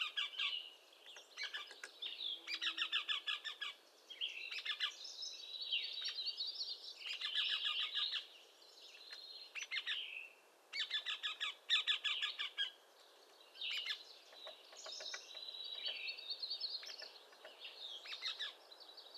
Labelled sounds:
Hairy Woodpecker (Leuconotopicus villosus)
- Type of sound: alarm call